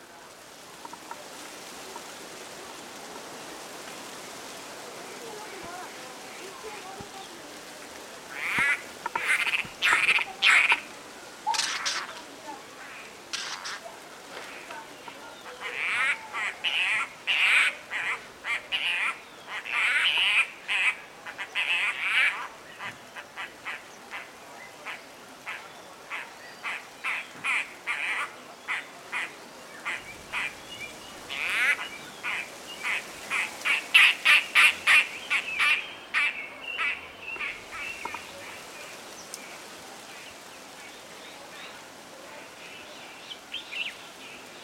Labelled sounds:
Broad-billed Roller (Eurystomus glaucurus)
- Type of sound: call